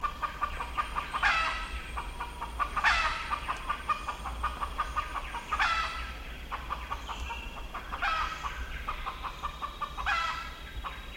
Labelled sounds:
Red Junglefowl (Gallus gallus)
- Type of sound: call
- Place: Khao Yai, trail 6 area, Thailand
- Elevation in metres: 6
- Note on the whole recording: Previously published on AVoCet as AV5132. Certainty: 100%. ID determined by: not specifically indicated; recordist normally sees birds recorded and indicates if any question; distinctive. GPS: estimate from Google Earth. Recorded April 1997